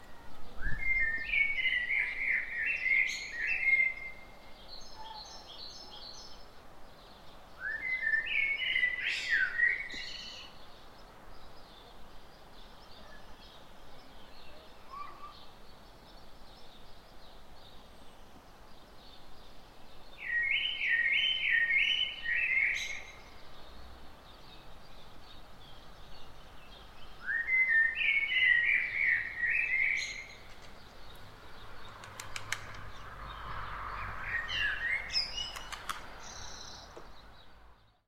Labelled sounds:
Common Blackbird (Turdus merula)
- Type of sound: song
- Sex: male
- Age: adult
- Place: Poitiers, Vienne, Nouvelle-Aquitaine, France
- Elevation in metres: 110
- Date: 2020-04-03 19:30
- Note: Same bird as XC546207